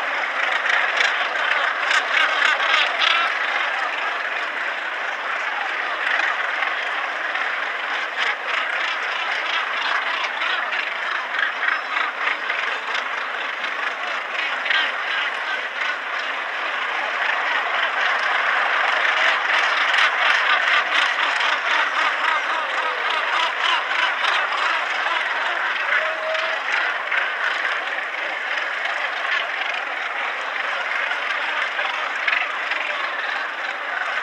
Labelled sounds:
Northern Gannet (Morus bassanus)
- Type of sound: call